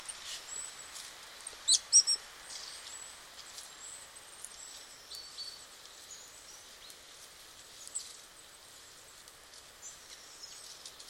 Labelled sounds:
Goldcrest (Regulus regulus)
- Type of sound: subsong
- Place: Lövhagen, Mörkö, Stockholms län, Sweden
- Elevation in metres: 20
- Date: 2016-03-18 12:00
- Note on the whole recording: Regulus regulus seen at the recording site during recording, but it was during recording not clear that that is the bird that is singing. The recording XC334705 of what should be the same bird starts out like this recording and then transcends to regular Regulus regulus song, so it should be R.r. The recording is also very similar to XC309156 and XC172764 which are R.r. so I'm convinced that is what it is